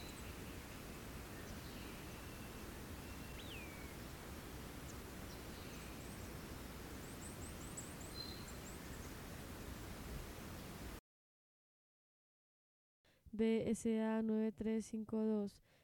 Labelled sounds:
Fawn-breasted Tanager (Pipraeidea melanonota)